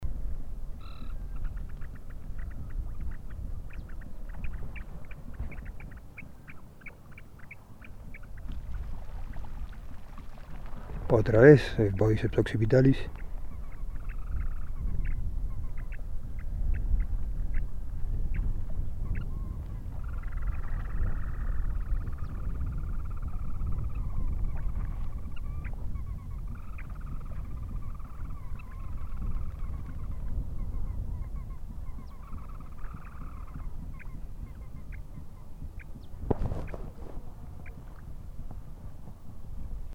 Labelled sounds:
Silvery Grebe (Podiceps occipitalis)
- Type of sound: song
- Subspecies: juninensis
- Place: Laguna de Huancar, Abra Pampa, Jujuy, Argentina
- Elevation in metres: 3500
- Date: 2012-02-12 15:00